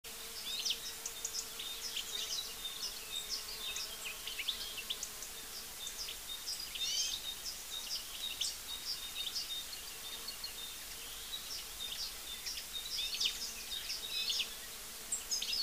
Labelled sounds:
Common Linnet (Linaria cannabina)
- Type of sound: call, flight call, song
- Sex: female, male
- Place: arroyo algarbe, hinojos, huelva, andalucía, Spain
- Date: 2016-01-26
- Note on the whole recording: Parte 2 de 6. Songscape de pardillo. Este audio está tomado a lo largo de la tarde cuando estos sociables pájaros van a las espesas orillas de un pequeño arroyo con algo de agua a beber, bañarse, socializar y descansar. Las orillas están jalonadas de algunos grupos de álamos y de espesas zarzas tupidas. En klos alrededores un olivar adehesado y un campo de trigo